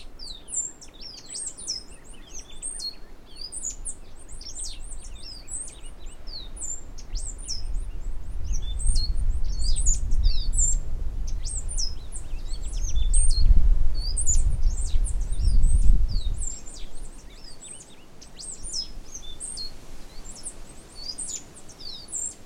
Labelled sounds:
Grey-browed Brushfinch (Arremon assimilis)